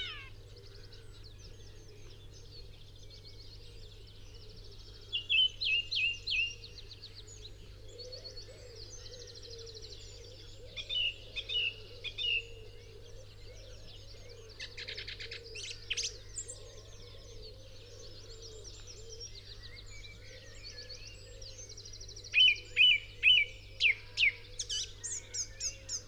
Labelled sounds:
Song Thrush (Turdus philomelos)
- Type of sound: song